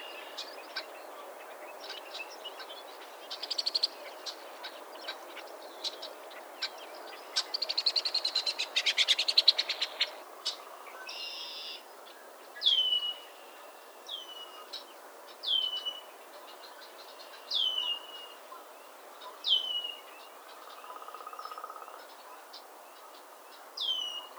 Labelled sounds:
Red-winged Blackbird (Agelaius phoeniceus)